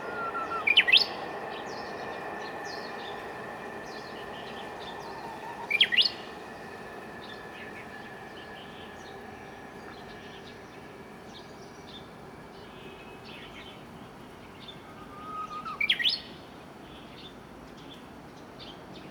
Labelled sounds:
Manchurian Bush Warbler (Horornis canturians)
- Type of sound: song